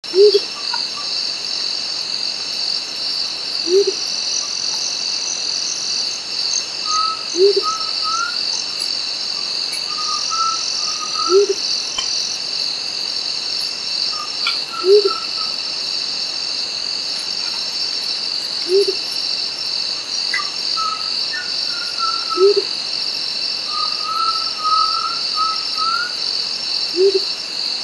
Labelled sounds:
Amazonian Motmot (Momotus momota)
- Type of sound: song
- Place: Santa Rita do Novo Destino, Goiás, Chácara Jayrson, Brazil
- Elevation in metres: 500
- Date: 2018-11-17 5:42